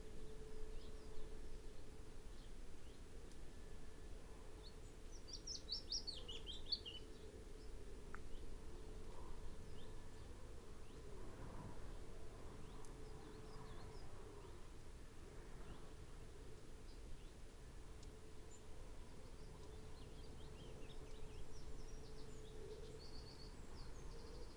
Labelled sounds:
Willow Warbler (Phylloscopus trochilus)